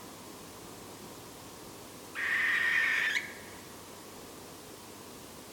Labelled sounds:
Western Barn Owl (Tyto alba)
- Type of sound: call, flight call, nocturnal flight call
- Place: Great Britain (near Meppershall), Central Bedfordshire, England, United Kingdom
- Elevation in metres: 70
- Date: 2022-05-01 01:18
- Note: Recorder runs all night in garden in semi-rural Bedfordshire